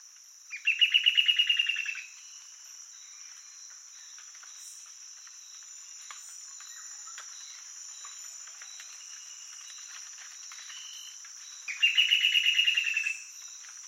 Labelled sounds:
Dusky Antbird (Cercomacroides tyrannina)
- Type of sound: song
- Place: San Francisco, Antioquia (Reserva Río Claro), Colombia
- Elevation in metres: 320
- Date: 2017-01-02 10:30